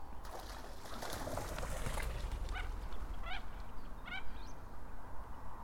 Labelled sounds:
Mandarin Duck (Aix galericulata)
- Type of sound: call
- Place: Great Britain (near Wrench Green), North Yorkshire, England, United Kingdom
- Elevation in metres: 50
- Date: 2021-04-12 06:00